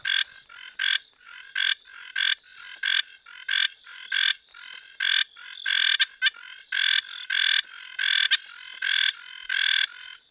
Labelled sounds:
Scinax elaeochroa
- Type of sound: advertisement call
- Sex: male
- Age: adult
- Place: Caño Negro, Los Chiles, Provincia de Alajuela, Costa Rica
- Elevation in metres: 50
- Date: 2014-08-11 19:09